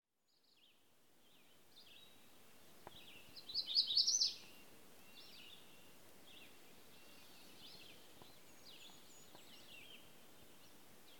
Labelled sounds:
Magnolia Warbler (Setophaga magnolia)
- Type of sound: song
- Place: Goose River, Provincial Forest, Canada
- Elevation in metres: 40
- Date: 2020-06-18 06:13